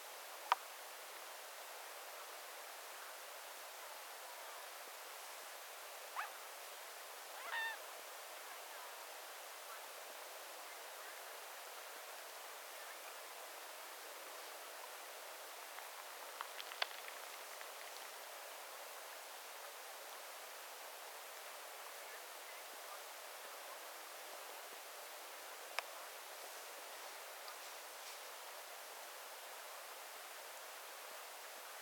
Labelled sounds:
Mute Swan (Cygnus olor)
- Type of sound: call